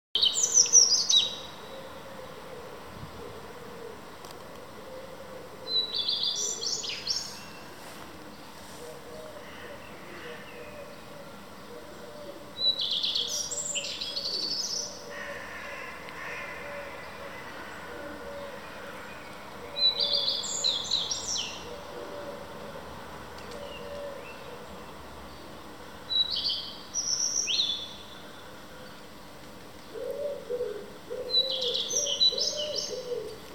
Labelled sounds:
Common Redstart (Phoenicurus phoenicurus)
- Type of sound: song
- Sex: male
- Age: adult
- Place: Chalon-sur-Saône, Saône-et-Loire, Bourgogne-Franche-Comté, France
- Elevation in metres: 190
- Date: 2020-04-19 07:00